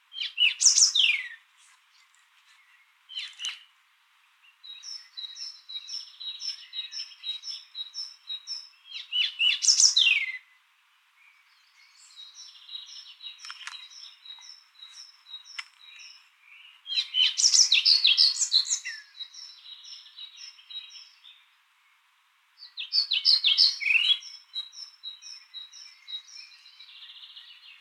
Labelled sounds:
European Pied Flycatcher (Ficedula hypoleuca)
- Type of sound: song, unusual song
- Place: Hohbrechtswald, Schönerlinde, Germany
- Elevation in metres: 60
- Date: 2017-05-26 19:30